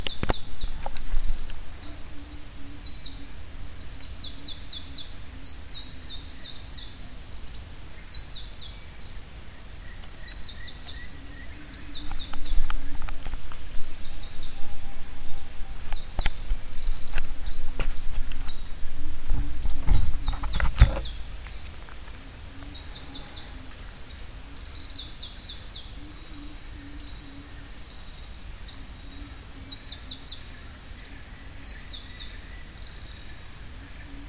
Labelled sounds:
Ruby-cheeked Sunbird (Chalcoparia singalensis)
- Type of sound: call, song
- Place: Klias Forest Reserve, Beaufort, Sabah, Malaysia
- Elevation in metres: 20
- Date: 2019-05-10 08:30
- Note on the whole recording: Pair mating